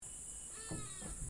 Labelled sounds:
Hadada Ibis (Bostrychia hagedash)
- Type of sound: song
- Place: Lobeke National Park, Gran Savanna, platform, Cameroon
- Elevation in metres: 400
- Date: 2019-03-14 16:30
- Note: Flock about 5 individuals flying over the savanna. Recording distance was 20 meters